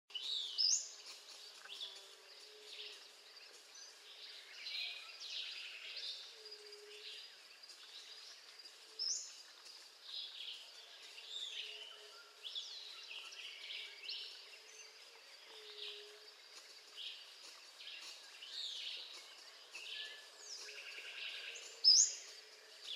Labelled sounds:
Pacific-slope Flycatcher (Empidonax difficilis)
- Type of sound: call
- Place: Arroyo La Aduana, Álamos, Sonora, Mexico
- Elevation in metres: 500
- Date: 2019-07-23 06:35
- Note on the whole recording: male position notes plus one female position note; early migrant/winterer; interval shortened at 0:39 by eight seconds to remove partial annotation; interval shortened at 1:08 and 2:19 and 3:16 to add more; eventually seen